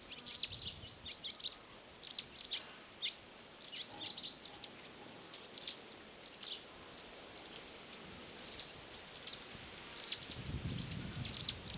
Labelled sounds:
Barn Swallow (Hirundo rustica)